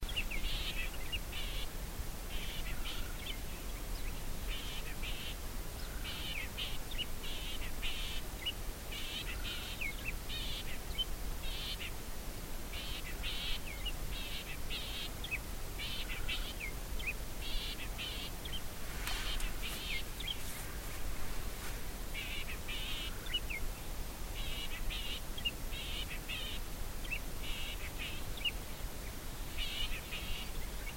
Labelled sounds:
Southern Fiscal (Lanius collaris)
- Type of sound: song
- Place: Tarkastad, Stormberg District, Eastern Cape, South Africa
- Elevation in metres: 1300
- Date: 2017-04-27 09:00